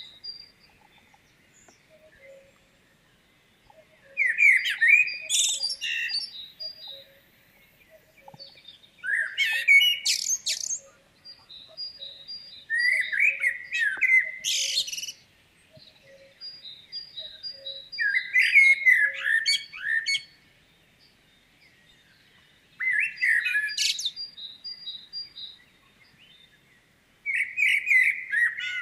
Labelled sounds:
Common Blackbird (Turdus merula)
- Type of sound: song